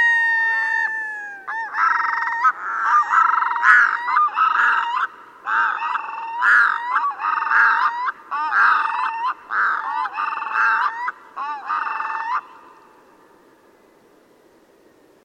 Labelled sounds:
Red-throated Loon (Gavia stellata)